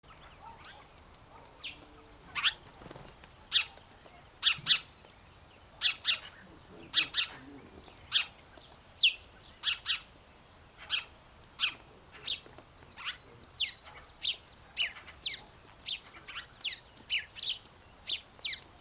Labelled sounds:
House Sparrow (Passer domesticus)
- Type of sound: call, song
- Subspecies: hyrcanus
- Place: Lerik, Ardabil Province, Azerbaijan
- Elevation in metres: 2200
- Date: 2019-04-08 07:00